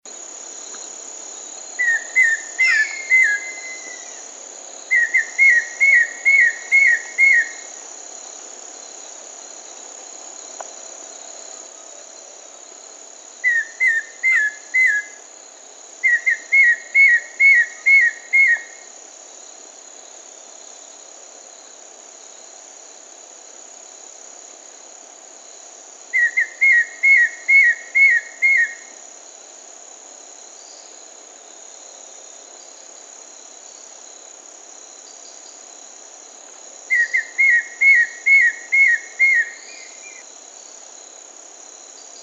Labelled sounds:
White-shouldered Antbird (Percnostola melanoceps)
- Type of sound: song
- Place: PNN Amacaycau, Leticia, Amazonas, Colombia
- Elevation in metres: 110